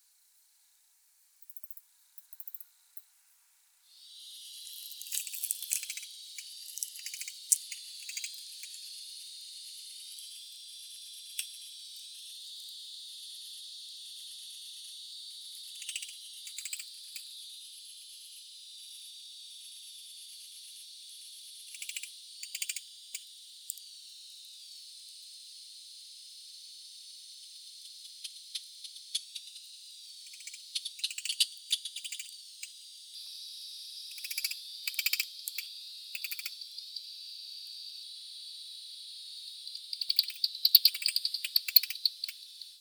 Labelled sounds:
Alpine Saw Bush-cricket (Barbitistes obtusus)
- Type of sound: calling song